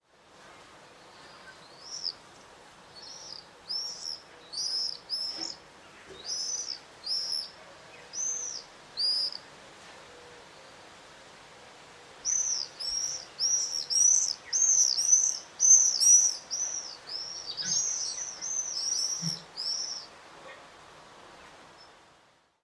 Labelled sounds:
Common Swift (Apus apus)
- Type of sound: flight call
- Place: Fontvieille, Bouches-du-Rhône, Provence-Alpes-Côte d'Azur, France
- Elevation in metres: 20
- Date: 2020-06-21 07:30